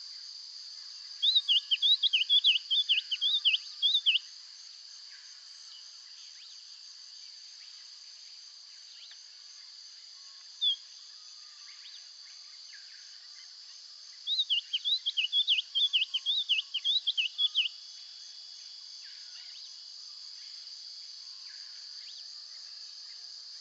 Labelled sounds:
Plumbeous Seedeater (Sporophila plumbea)